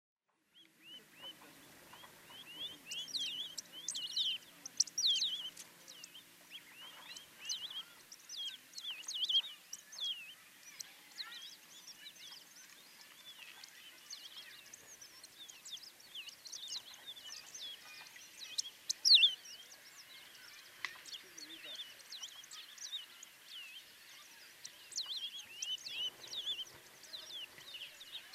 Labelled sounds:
Groundscraper Thrush (Turdus litsitsirupa)
- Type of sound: call, song
- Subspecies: simensis
- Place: Debre Libanos area, Ethiopia
- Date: 2015-12-01 10:00
- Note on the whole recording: Some 50 birds together